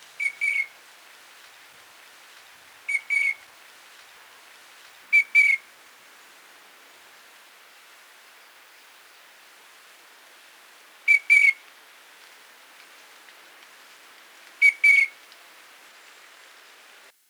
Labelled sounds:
Equatorial Antpitta (Grallaria saturata)
- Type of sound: song